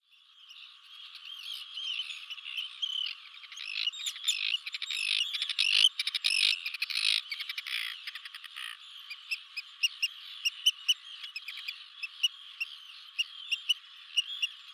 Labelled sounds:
Arctic Tern (Sterna paradisaea)
- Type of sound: call
- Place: Eidersperrwerk, Kating, Eiderstedt, Schleswig-Holstein, Germany
- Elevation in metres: 0
- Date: 2013-07-06 21:56
- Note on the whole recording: At the rim of a breeding colony directly at the flood barrage. Bird(s) were customed to visitors, so that they called unexitedly only a few meters away. Some parts omitted. Filtered due to wind and traffic noise